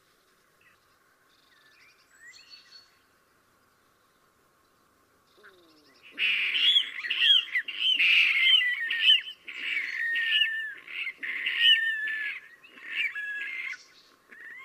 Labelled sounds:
Water Rail (Rallus aquaticus)
- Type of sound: call